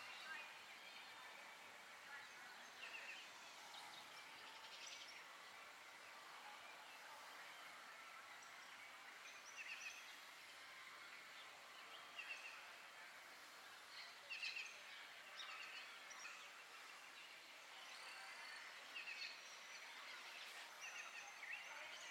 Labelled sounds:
Black-chested Jay (Cyanocorax affinis)
- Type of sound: call